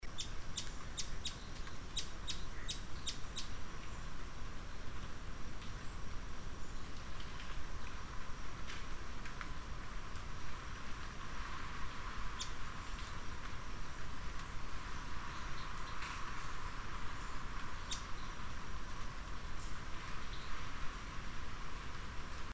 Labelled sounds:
Sombre Hummingbird (Eupetomena cirrochloris)
- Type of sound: call
- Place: Praia do Felix, Ubatuba, Sao Paulo, Brazil
- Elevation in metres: 2
- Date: 2004-02-17 08:00